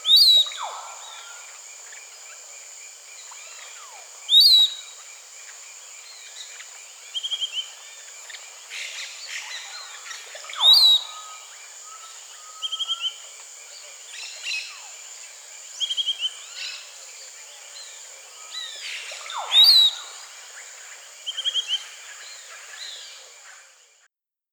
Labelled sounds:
Piratic Flycatcher (Legatus leucophaius)
- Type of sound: song